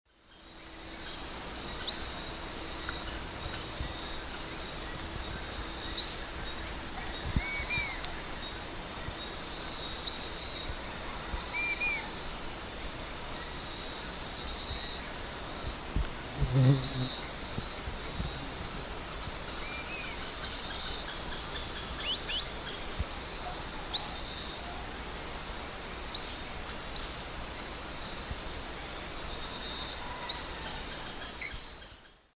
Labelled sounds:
White-browed Purpletuft (Iodopleura isabellae)
- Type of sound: call
- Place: Napo: ‘Jatun Sacha Biological Station’ area, right bank of Río Napo, Ecuador
- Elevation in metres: 400